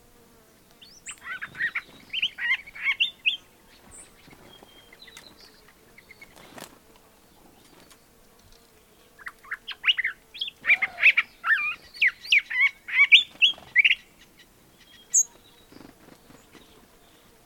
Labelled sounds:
Curve-billed Thrasher (Toxostoma curvirostre)
- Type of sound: song